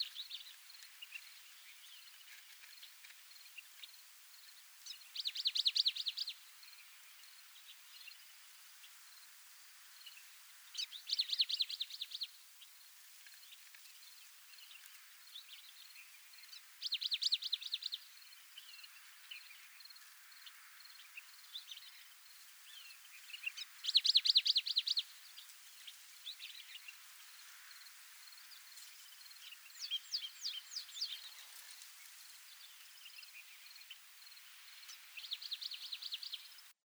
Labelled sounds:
Canyon Towhee (Melozone fusca)
- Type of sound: song